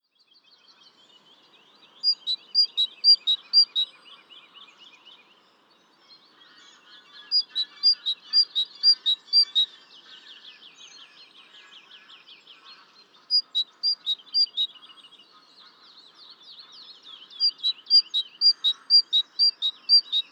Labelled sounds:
Great Tit (Parus major)
- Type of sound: call
- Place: Barchem, Lochem, Gelderland, Netherlands
- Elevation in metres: 20
- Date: 2018-03-11 09:00